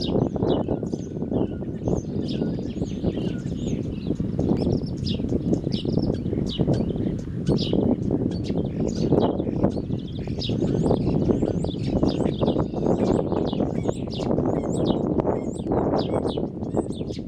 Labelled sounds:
Common Starling (Sturnus vulgaris)
- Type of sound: song